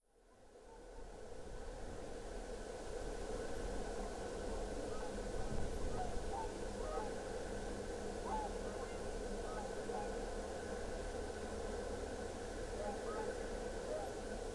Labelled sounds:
Tundra Swan (Cygnus columbianus)
- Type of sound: nocturnal flight call
- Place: Landsort, Nynäshamn Municipality, Stockholms län, Sweden
- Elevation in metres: 20
- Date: 2021-03-23 04:00